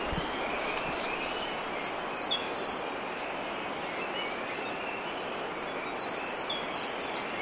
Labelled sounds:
Black-crowned White-eye (Zosterops atrifrons)
- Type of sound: song
- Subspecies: atrifrons
- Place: Gunung Ambang, Sulawesi, Indonesia
- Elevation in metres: 1300
- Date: 2013-09-24 08:00